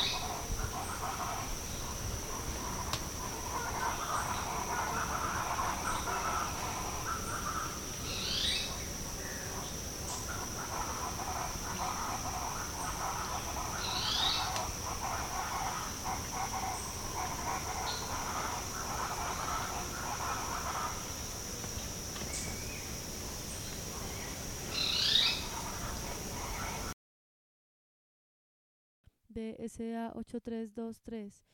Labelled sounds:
Black-tailed Myiobius (Myiobius atricaudus)